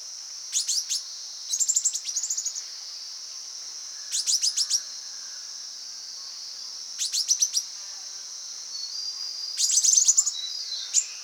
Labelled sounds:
Crimson Sunbird (Aethopyga siparaja)